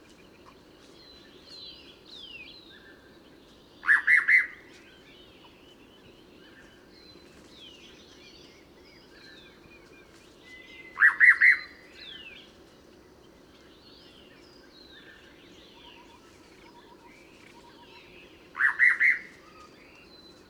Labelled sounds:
Taiwan Scimitar Babbler (Pomatorhinus musicus)
- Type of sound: song